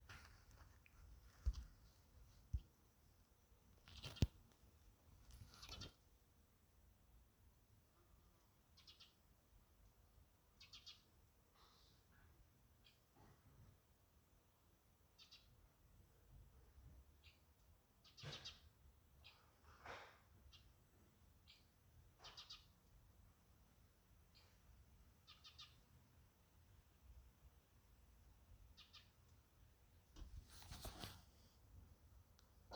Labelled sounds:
Eurasian Tree Sparrow (Passer montanus)
- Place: Garden, Poland
- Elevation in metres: 128
- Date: 2022-06-17 11:00